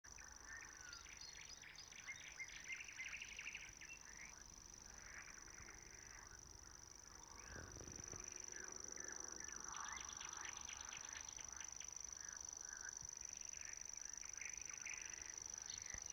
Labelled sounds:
Common Grasshopper Warbler (Locustella naevia)
- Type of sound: song
- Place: Helsinge, Gribskov Municipality, Capital Region of Denmark, Denmark
- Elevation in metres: 10
- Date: 2018-05-14 21:00